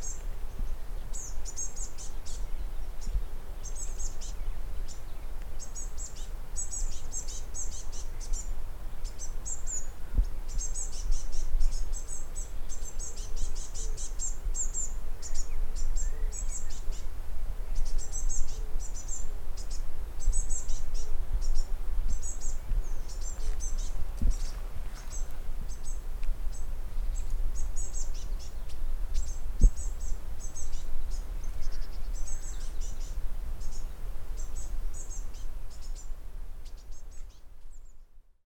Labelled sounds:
Azure Tit (Cyanistes cyanus)
- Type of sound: call
- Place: Ochistka Lake, Kyrgyzstan
- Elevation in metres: 1600
- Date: 2022-07-14 08:00